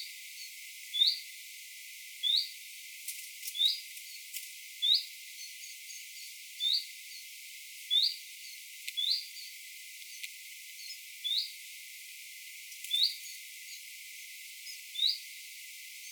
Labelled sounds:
Common Chiffchaff (Phylloscopus collybita)
- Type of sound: call